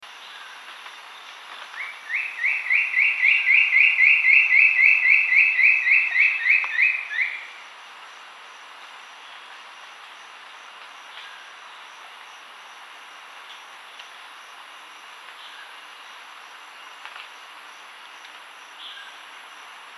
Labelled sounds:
Cocoa Woodcreeper (Xiphorhynchus susurrans)
- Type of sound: song
- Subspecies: costaricensis
- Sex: male
- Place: Esquinas lodge, Piedras Blancas NP, Puntarenas, Costa Rica
- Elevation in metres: 260
- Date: 2016-12-12 08:20